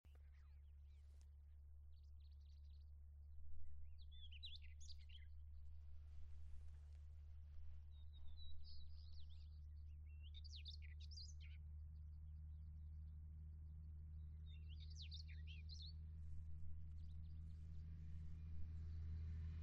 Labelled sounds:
Siberian Rubythroat (Calliope calliope)
- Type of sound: song
- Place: Ganggongling Pass, Jiuzhaigou-Songpan highway, Sichuan, China
- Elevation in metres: 3600
- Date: 2016-05-25 08:00